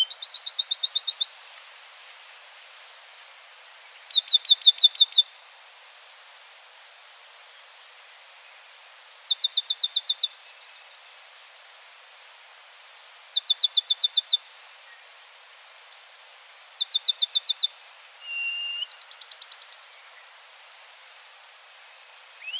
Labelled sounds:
Bachman's Sparrow (Peucaea aestivalis)
- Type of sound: song